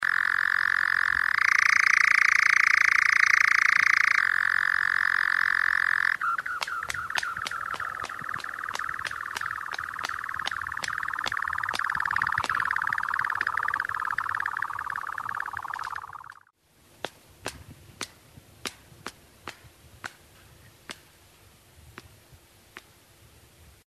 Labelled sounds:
European Nightjar (Caprimulgus europaeus)
- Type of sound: song and wing-clap
- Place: Danstrup Hegn, Denmark
- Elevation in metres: 60
- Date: 1993-06-28 00:22
- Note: After pb. Tape ref. LXXB 172-238